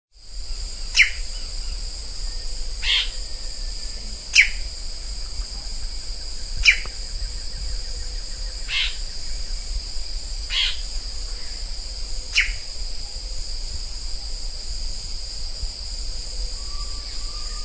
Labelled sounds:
White-lined Antbird (Myrmoborus lophotes)
- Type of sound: call
- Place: Amazonia Lodge, Alto Madre de Dios, Peru
- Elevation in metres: 550
- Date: 2010-09-11 15:10
- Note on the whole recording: Male after playback. 2 call types